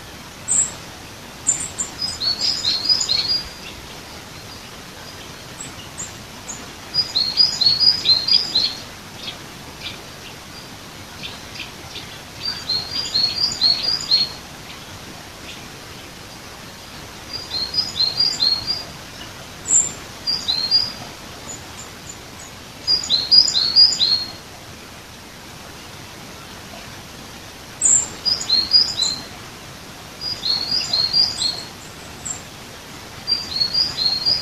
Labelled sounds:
Coal Tit (Periparus ater)
- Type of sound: song